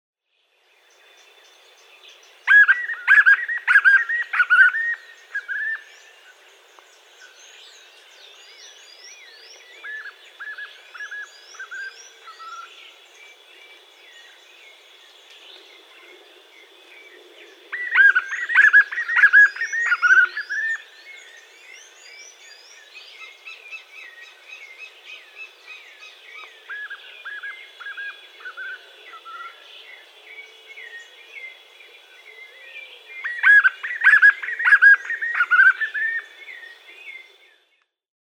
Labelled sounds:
White-eared Puffbird (Nystalus chacuru)
- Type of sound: song
- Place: Ubatuba, SP. Folha Seca, Brazil
- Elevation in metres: 10
- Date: 2011-07-16 08:30